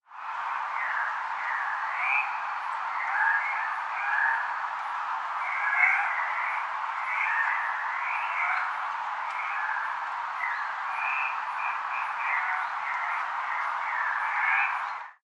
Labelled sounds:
Andean Cock-of-the-rock (Rupicola peruvianus)
- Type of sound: song
- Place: San Pedro area, Cuzco, Peru
- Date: 2009-07-30 16:00
- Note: ID certainty 100%. (Archiv. tape 547 side A track 55 seq. A)